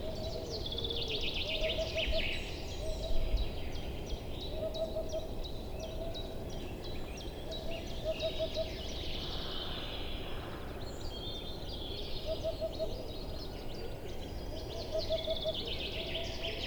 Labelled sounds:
Eurasian Hoopoe (Upupa epops)